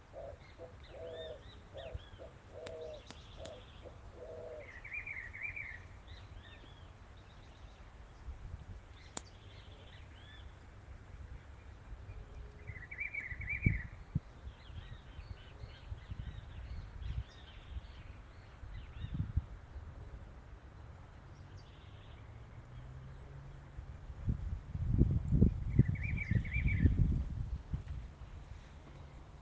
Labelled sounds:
Rufous-browed Peppershrike (Cyclarhis gujanensis)